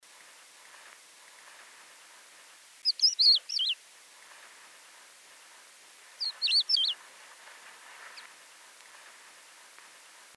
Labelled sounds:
Crested Lark (Galerida cristata)
- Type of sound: song
- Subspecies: somaliensis
- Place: Marsabit County, Kenya
- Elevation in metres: 500
- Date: 2018-11-17 08:15